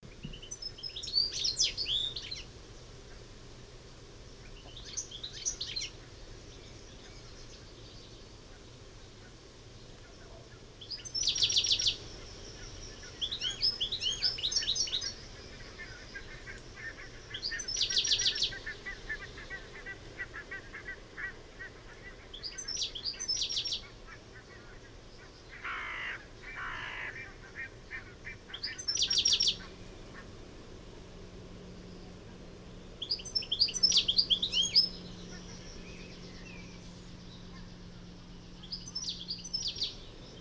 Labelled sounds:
European Goldfinch (Carduelis carduelis)
- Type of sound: song
- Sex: male
- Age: adult
- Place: Elleholm, Blekinge, Sweden
- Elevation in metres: 0
- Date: 2023-06-18 18:00